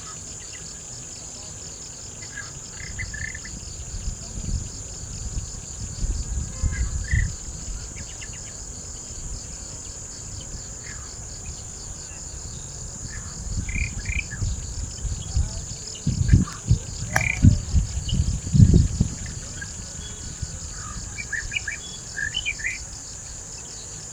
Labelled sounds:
Greater Swamp Warbler (Acrocephalus rufescens)